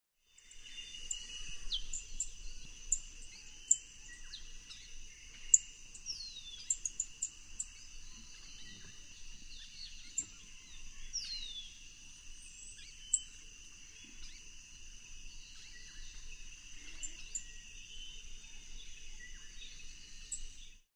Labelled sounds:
Forest Penduline Tit (Anthoscopus flavifrons)
- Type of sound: call
- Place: Kakum National Park, Ghana
- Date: 2022-03-22 07:00